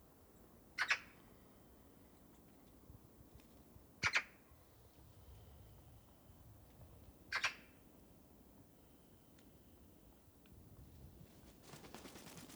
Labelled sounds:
Eurasian Magpie (Pica pica)